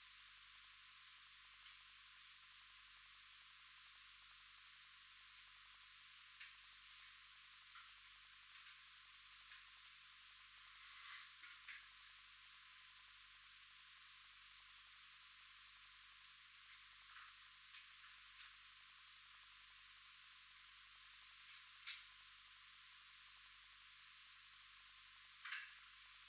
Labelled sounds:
Uromenus maroccanus
- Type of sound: calling song